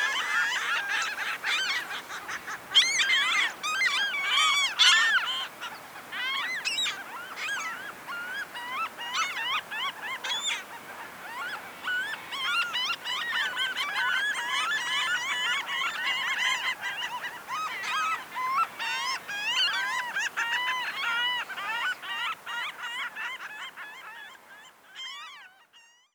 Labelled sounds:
Franklin's Gull (Leucophaeus pipixcan)
- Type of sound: call